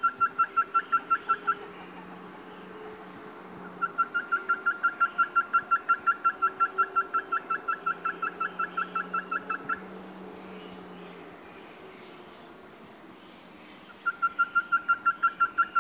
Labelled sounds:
Pacific Pygmy Owl (Glaucidium peruanum)
- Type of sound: song